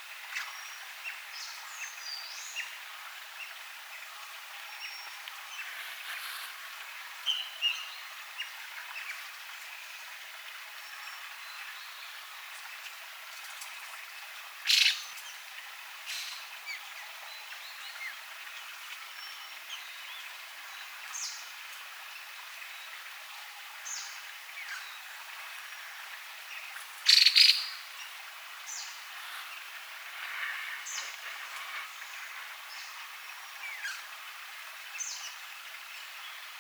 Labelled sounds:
Wayanad Laughingthrush (Pterorhinus delesserti)